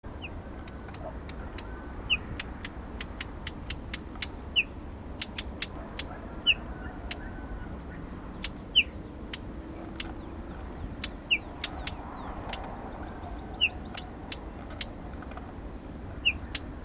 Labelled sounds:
Whinchat (Saxicola rubetra)
- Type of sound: alarm call
- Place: Cheboksarskiy Rayon, Chuvashia, Russian Federation
- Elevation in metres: 130
- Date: 2020-07-04 09:00